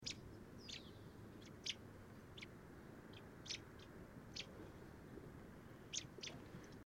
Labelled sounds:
African Pipit (Anthus cinnamomeus)
- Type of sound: call
- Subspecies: eximius
- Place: Abha, Aseer Province, Saudi Arabia
- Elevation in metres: 2700
- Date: 2022-08-18 15:30